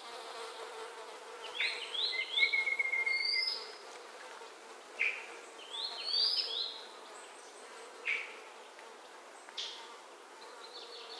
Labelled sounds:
Lady Amherst's Pheasant (Chrysolophus amherstiae)